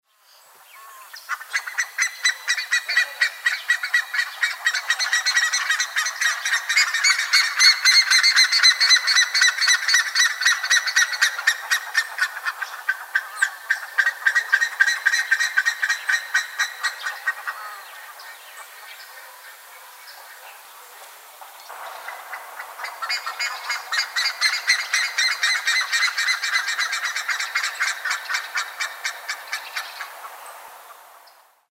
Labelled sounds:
Buff-necked Ibis (Theristicus caudatus)
- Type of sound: song
- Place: Sao Francisco de Paula, Rio Grande do Sul, Brazil
- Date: 2007-07-07